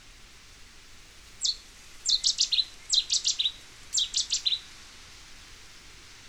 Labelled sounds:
Cetti's Warbler (Cettia cetti)
- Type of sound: song
- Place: Observatoire de la Réserve Naturelle de l'Estuaire de la Seine (near Gonfreville-l'Orcher), Seine-Maritime, Normandie, France
- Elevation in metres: 10
- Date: 2020-06-06 16:31
- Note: Tascam DR05 - Dodotronic AOM5024L parabole. One song